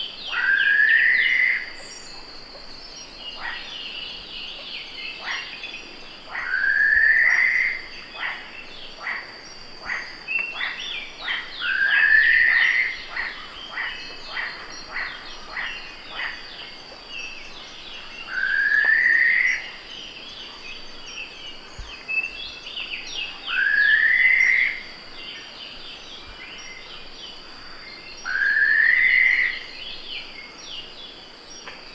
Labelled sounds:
Black-faced Pitta (Pitta anerythra)
- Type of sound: song